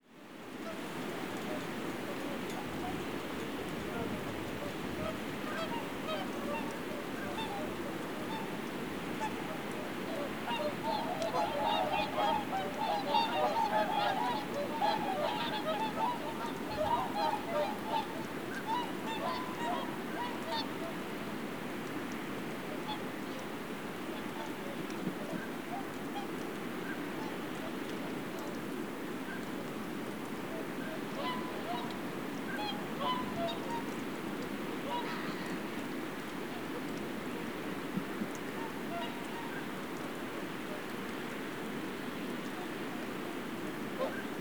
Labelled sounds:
Whooper Swan (Cygnus cygnus)
- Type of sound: call
- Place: Rohrspitz, Rheindelta, Vorarlberg, Austria
- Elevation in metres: 400
- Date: 2022-01-08 13:15